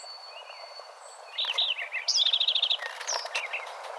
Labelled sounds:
Lincoln's Sparrow (Melospiza lincolnii)
- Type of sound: song
- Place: Victoria, Subd. A (near Ingonish Beach), Victoria County, Nova Scotia, Canada
- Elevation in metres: 260
- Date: 2014-05-17 09:00
- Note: Same bird as in XC246627. This is a clearer example of what may be the same song type